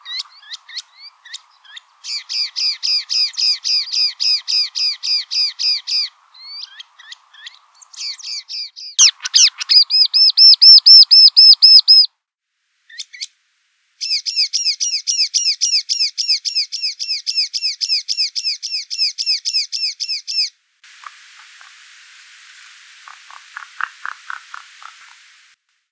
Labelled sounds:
Rufous-eared Warbler (Malcorus pectoralis)
- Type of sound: call
- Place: Klerksdorp, Southern DC, North West, South Africa
- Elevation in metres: 1500
- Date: 2019-08-09 07:00